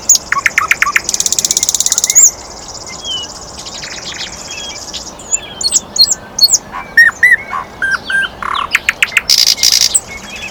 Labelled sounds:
Thrush Nightingale (Luscinia luscinia)
- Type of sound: song